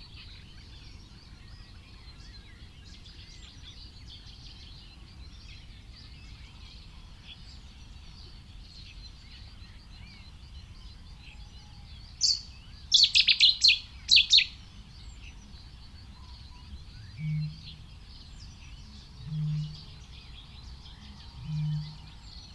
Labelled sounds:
Eurasian Bittern (Botaurus stellaris)
- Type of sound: song